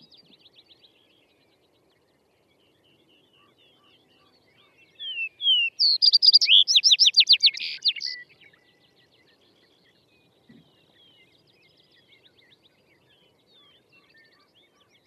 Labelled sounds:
Vesper Sparrow (Pooecetes gramineus)
- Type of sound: song